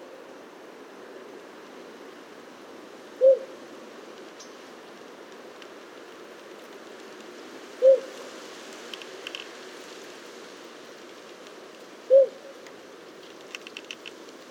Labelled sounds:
Russet-crowned Motmot (Momotus mexicanus)
- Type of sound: call